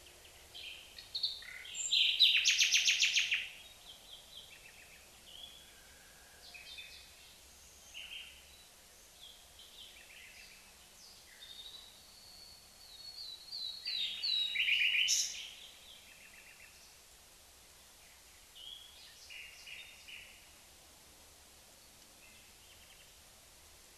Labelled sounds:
Common Nightingale (Luscinia megarhynchos)
- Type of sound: song